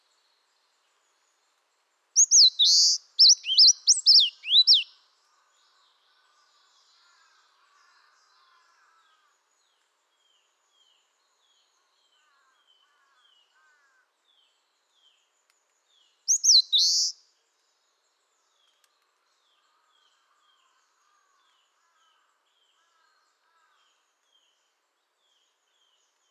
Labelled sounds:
Eastern Crowned Warbler (Phylloscopus coronatus)
- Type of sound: song
- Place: Chitose, Hokkaido, Japan
- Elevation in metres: 80
- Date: 2011-06-10 06:30